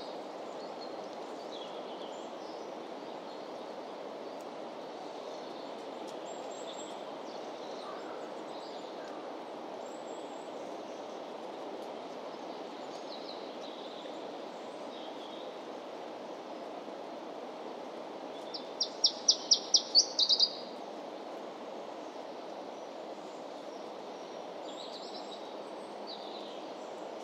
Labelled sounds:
Iberian Chiffchaff (Phylloscopus ibericus)
- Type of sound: song